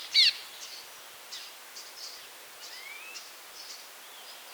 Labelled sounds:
American Cliff Swallow (Petrochelidon pyrrhonota)
- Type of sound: alarm call
- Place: Klamath Marsh NWR Headquarters, Chiloquin, Klamath County, Oregon, United States
- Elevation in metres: 1400
- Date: 2021-06-02 11:41